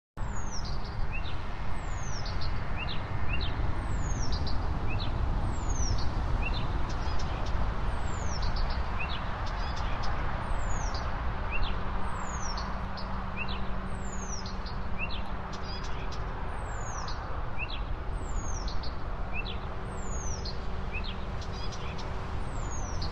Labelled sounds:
Blyth's Reed Warbler (Acrocephalus dumetorum)
- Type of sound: song
- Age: adult
- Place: Waddinxveen, Waddinxveen, Zuid-Holland, Netherlands
- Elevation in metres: 0
- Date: 2021-06-16 05:15